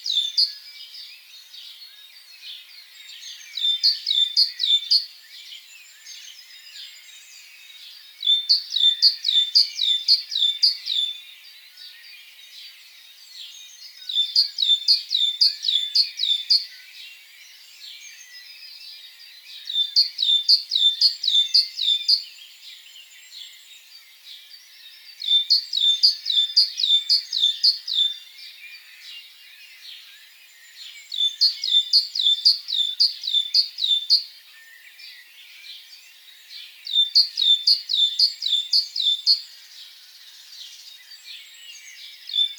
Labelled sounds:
Great Tit (Parus major)
- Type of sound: song